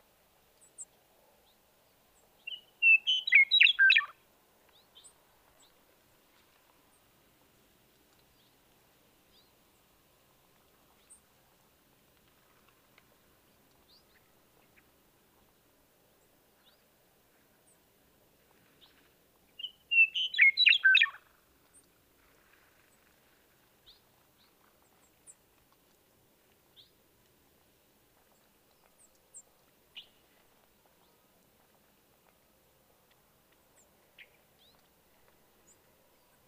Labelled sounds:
Western Meadowlark (Sturnella neglecta)
- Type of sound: song